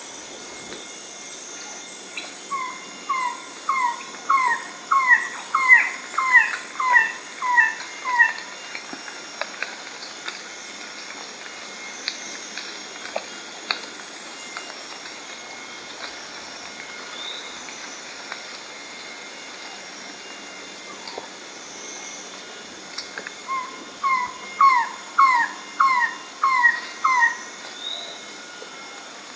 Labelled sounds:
Red-naped Trogon (Harpactes kasumba)
- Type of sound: song
- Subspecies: kasumba
- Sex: male
- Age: adult
- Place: Panti Bird Sanctuary, Johor, Malaysia
- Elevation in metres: 10
- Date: 2023-09-03 08:28